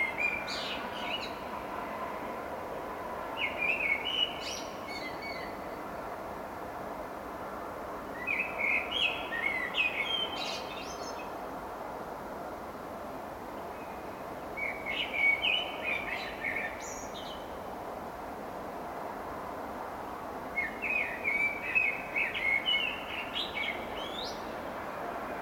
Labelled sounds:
Common Blackbird (Turdus merula)
- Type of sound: song